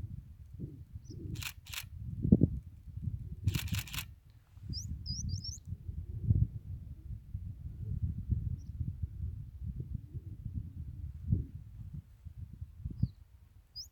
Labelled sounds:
Horned Lark (Eremophila alpestris)